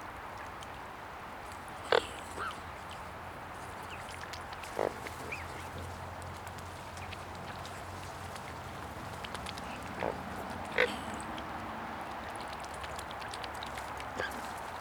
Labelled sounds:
Mute Swan (Cygnus olor)
- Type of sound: call